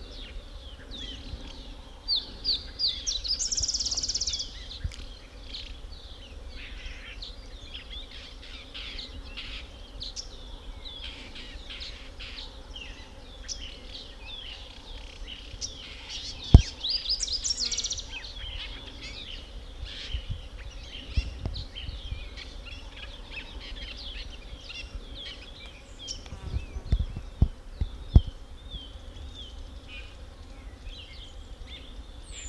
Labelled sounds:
White-bellied Sunbird (Cinnyris talatala)
- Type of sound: call